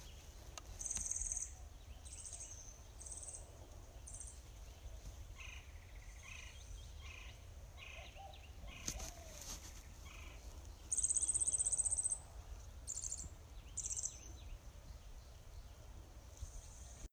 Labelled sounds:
Yellow-faced Grassquit (Tiaris olivaceus)
- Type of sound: song
- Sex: male
- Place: Fonthill Beach (near Font Hill), St. Elizabeth Parish, Jamaica
- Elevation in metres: 0
- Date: 2017-02-25 08:00
- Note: Male singing in logwood-dominant, dry-scrub habitat